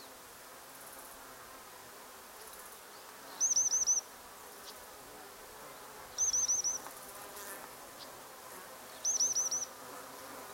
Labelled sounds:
Robin Accentor (Prunella rubeculoides)
- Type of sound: call